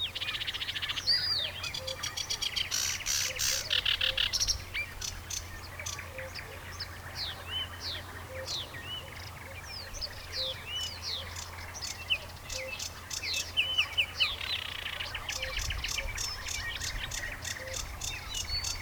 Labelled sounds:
Sedge Warbler (Acrocephalus schoenobaenus)
- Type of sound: song